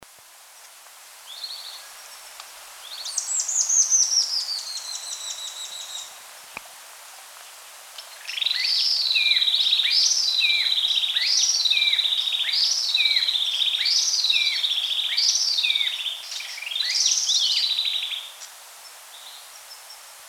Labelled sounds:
Hunter's Cisticola (Cisticola hunteri)
- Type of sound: song, wing sounds
- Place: Aberdare Forest, Nyeri County, Kenya
- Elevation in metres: 2500
- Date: 1998-10-10 09:55
- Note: Somewhat at a distance